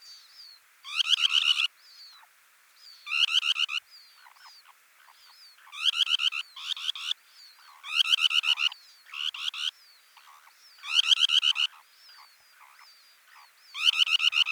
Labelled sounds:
Dunlin (Calidris alpina)